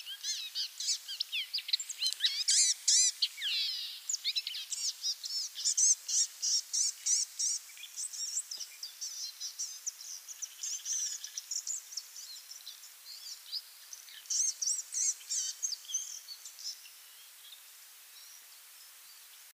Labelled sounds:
Blue-grey Gnatcatcher (Polioptila caerulea)